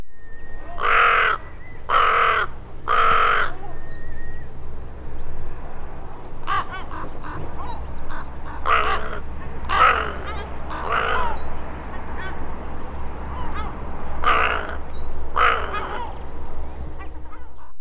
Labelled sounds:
Hooded Crow (Corvus cornix)
- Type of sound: call
- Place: Arrondissement de Calvi (near Belgodère), Haute-Corse, Corsica, France
- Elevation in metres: 80
- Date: 2022-03-28 16:30
- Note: Recorded with ME66 Sennheiser microphone and its windscreen and PM661 Marantz recorder, at about 10 meters from the bird. One Hooded Crow calling from a tree